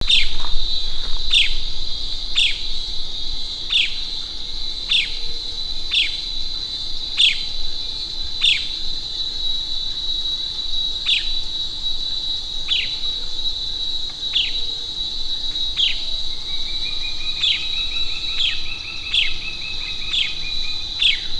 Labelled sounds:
Boat-billed Flycatcher (Megarynchus pitangua)
- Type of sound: dawn song
- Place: Cristo Rey, Cayo District, Belize
- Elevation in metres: 190
- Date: 2023-04-23 05:26